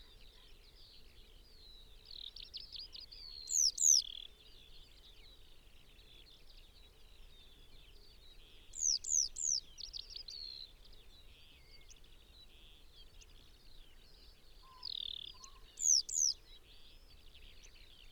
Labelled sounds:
Western Yellow Wagtail (Motacilla flava)
- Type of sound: call